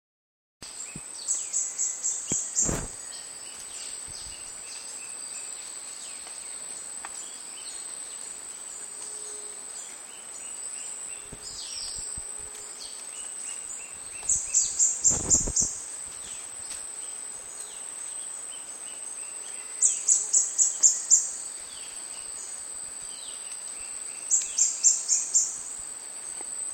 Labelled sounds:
Checker-throated Stipplethroat (Epinecrophylla fulviventris)
- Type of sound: call
- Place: Pipeline Road, Panama
- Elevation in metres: 70
- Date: 2015-10-01 10:30
- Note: no change to recording